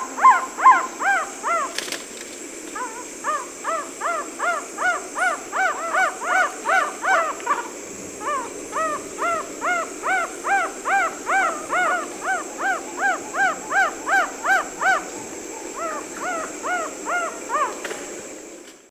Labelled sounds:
Black-tailed Trogon (Trogon melanurus)
- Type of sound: song